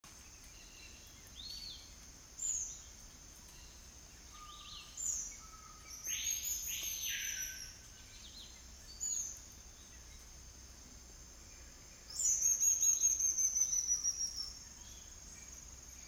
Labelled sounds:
Rio Madeira Stipplethroat (Epinecrophylla amazonica)
- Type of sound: song
- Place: Centro de Investigación y Conservación de Río Los Amigos (CICRA), Peru
- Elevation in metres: 260
- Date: 2018-05-26 07:00